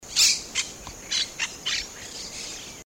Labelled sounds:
Monk Parakeet (Myiopsitta monachus)
- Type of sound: song
- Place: Valparaíso, Valparaiso, Región de Valparaíso, Chile
- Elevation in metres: 20
- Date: 2016-07-22 12:00